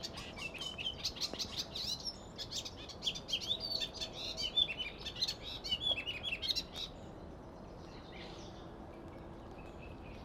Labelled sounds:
Icterine Warbler (Hippolais icterina)
- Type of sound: song
- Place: Drohovyzh, Mykolaivs'kyi district, L'vivs'ka oblast, Ukraine
- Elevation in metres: 260
- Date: 2021-05-23 10:30